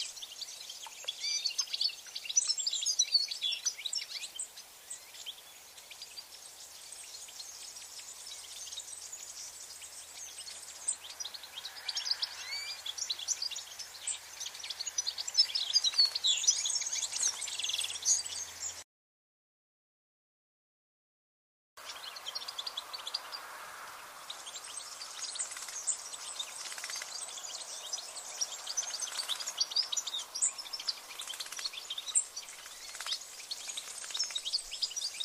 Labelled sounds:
European Goldfinch (Carduelis carduelis)